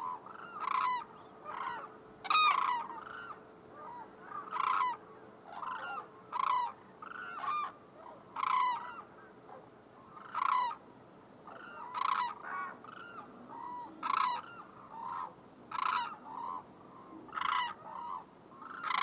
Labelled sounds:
Hooded Crane (Grus monacha)
- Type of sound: call